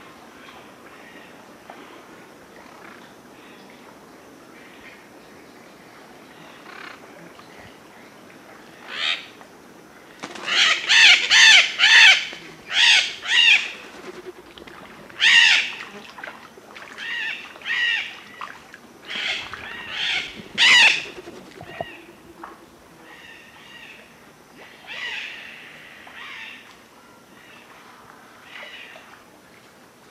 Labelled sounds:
Golden-collared Macaw (Primolius auricollis)
- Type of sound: call